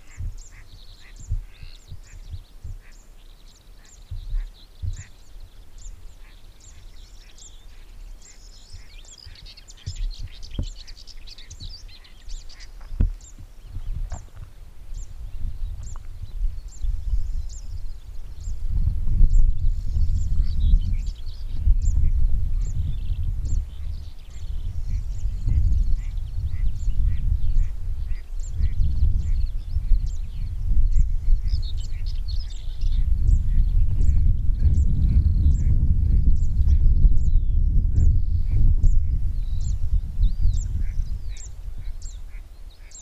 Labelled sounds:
Common Whitethroat (Curruca communis)
- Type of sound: song